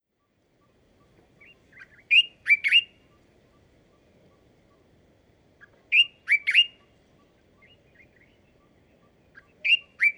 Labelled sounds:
Dark-capped Bulbul (Pycnonotus tricolor)
- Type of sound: song
- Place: Uthswayelo Lodge/Amangwane Camp, Kosi Bay, South Africa
- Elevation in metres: 60
- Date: 2017-03-12 06:46